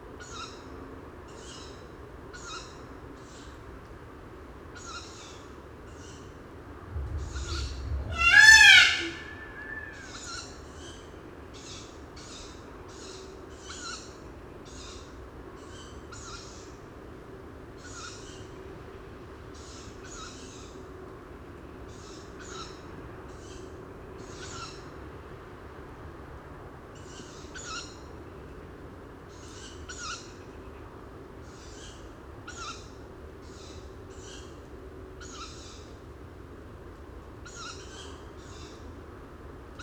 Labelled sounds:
Tawny Owl (Strix aluco)
- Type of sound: begging call